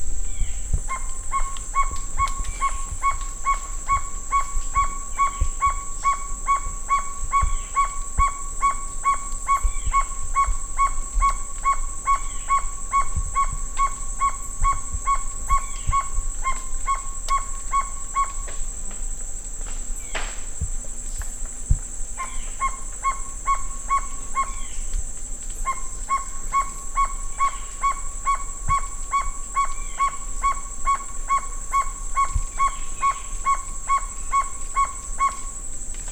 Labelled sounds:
Ferruginous Pygmy Owl (Glaucidium brasilianum)
- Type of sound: song
- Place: Cerro Azúl, Serranía de la Lindosa, San José Del Guaviare, Guaviare, Colombia
- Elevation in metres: 220
- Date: 2016-10-21 16:00
- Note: One single individual heard and sight inside of the secondary forest